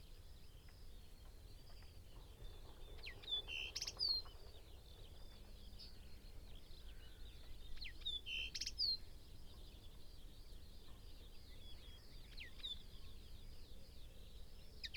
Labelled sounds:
Common Linnet (Linaria cannabina)